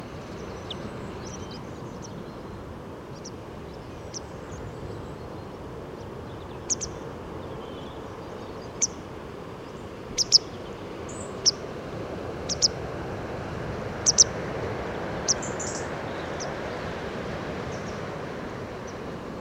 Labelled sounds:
Grey Wagtail (Motacilla cinerea)
- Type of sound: flight call
- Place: Ireland (near Tara Hill), Wexford, County Wexford, Ireland
- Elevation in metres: 240
- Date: 2021-10-29 09:00